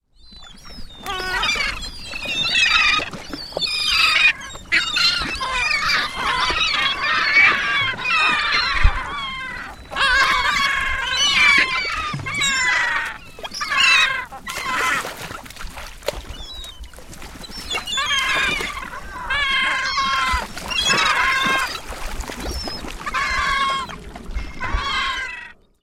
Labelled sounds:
Yellow-legged Gull (Larus michahellis)
- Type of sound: call
- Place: Lac Léman, Golfe de Coudrée, France
- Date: 2012-08-31
- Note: at chum in the center of the Lake, french border, with J-P. Jordan